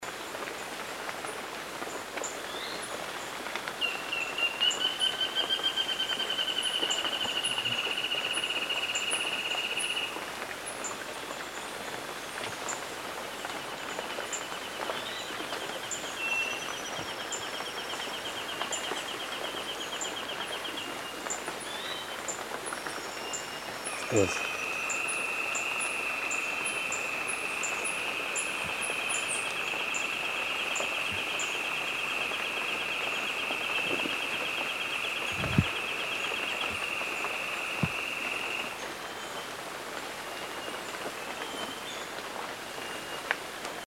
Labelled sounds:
Spillmann's Tapaculo (Scytalopus spillmanni)
- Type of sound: song
- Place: Risaralda: 2 km S Mesenia, Colombia
- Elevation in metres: 2400
- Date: 2004-08-24 06:56
- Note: Tape ref. B 70-77